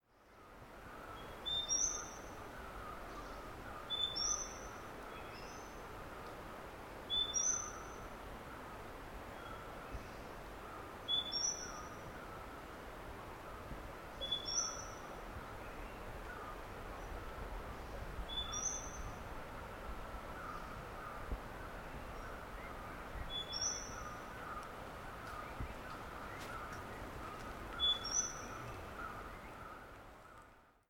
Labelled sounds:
Large-billed Leaf Warbler (Phylloscopus magnirostris)
- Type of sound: call
- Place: Kegalle, Sabaragamuwa Province, Sri Lanka
- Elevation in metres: 140
- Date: 2018-12-22 12:30
- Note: At least two birds in small canopy flock; identified visually but then calling to playback